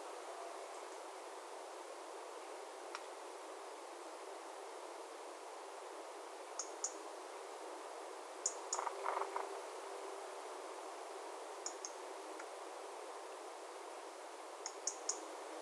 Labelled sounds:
Eurasian Jay (Garrulus glandarius)
- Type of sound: alarm call